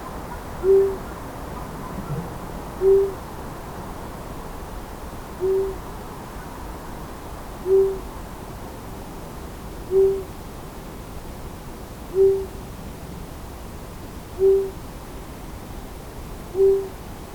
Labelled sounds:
Long-eared Owl (Asio otus)
- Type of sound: song
- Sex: male
- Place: Bavaria (near Krailling), Oberbayern, Bayern, Germany
- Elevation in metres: 600
- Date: 2017-04-04 21:00